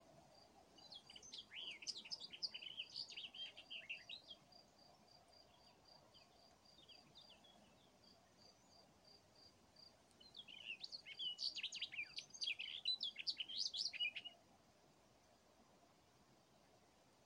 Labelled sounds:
Barred Warbler (Curruca nisoria)
- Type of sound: song
- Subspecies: nisoria
- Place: Kupina, Općina Oprisavci, Brodsko-posavska županija, Croatia
- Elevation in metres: 80
- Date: 2020-05-04 10:00